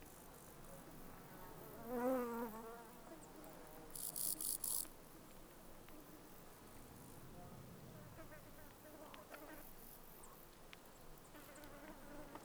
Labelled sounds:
Nymph-like Grasshopper (Chorthippus pulloides)
- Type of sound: calling song
- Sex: male
- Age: adult
- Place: Mt. Chelmos ski center, loc.1, Greece
- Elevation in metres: 1750
- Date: 2011-09-08 01:18